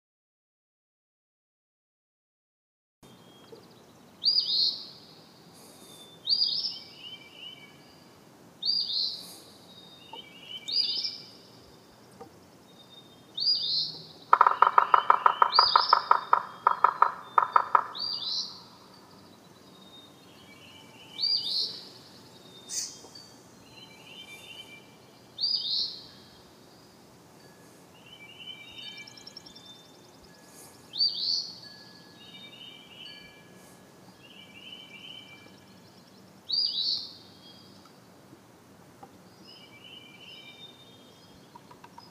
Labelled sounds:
Yellow-bellied Sapsucker (Sphyrapicus varius)
- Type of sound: drumming
- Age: adult
- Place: Kiantone (near Jamestown), Chautauqua County, New York, United States
- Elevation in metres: 480
- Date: 2020-05-25 05:30
- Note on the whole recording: Normalized to -3db. High Pass filter at 250hz & Noise Reduction. Background Species: Eastern Phoebe, Carolina Wren, Black-capped Chickadee